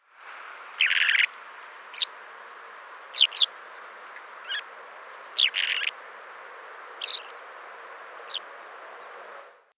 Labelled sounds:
Calandra Lark (Melanocorypha calandra)
- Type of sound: flight call
- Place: Siyazan, Azerbaijan
- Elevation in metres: -30
- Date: 2017-10-06 12:00